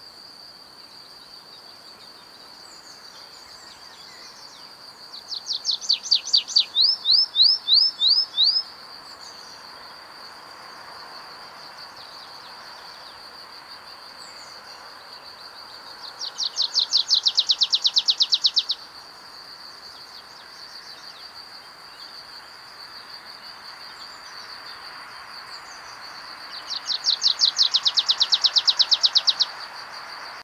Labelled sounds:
Tree Pipit (Anthus trivialis)
- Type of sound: song